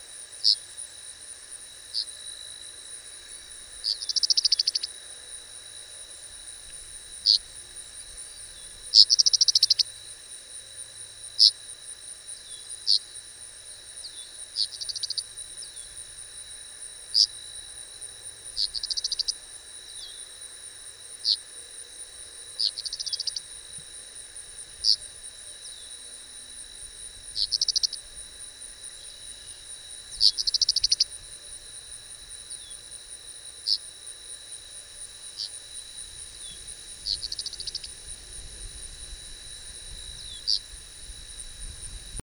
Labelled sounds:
Eastern Meadowlark (Sturnella magna)
- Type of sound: call